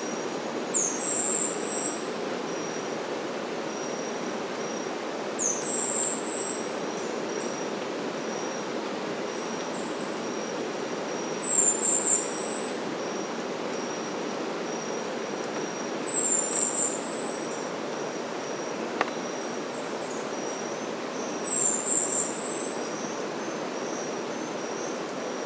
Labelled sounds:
Orange-billed Sparrow (Arremon aurantiirostris)
- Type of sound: song